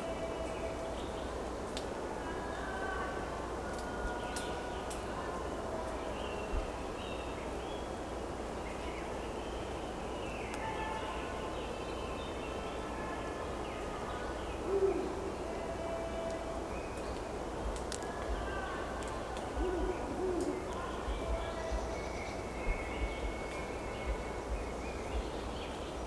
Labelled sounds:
Ural Owl (Strix uralensis)